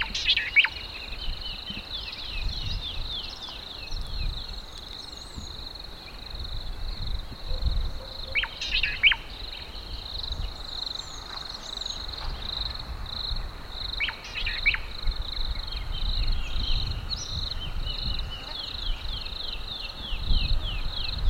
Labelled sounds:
Crimson-breasted Shrike (Laniarius atrococcineus)
- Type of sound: call